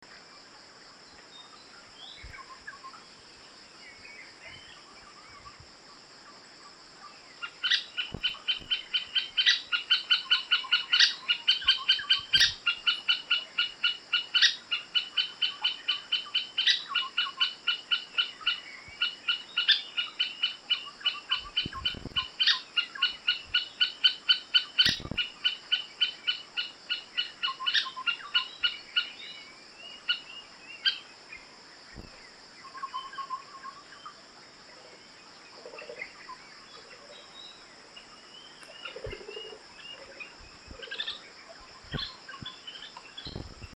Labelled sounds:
Orange-backed Woodpecker (Reinwardtipicus validus)
- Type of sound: call
- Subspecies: xanthopygius
- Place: SAFE project, Sabah, Borneo, Malaysia
- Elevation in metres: 180
- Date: 2016-11-28 09:00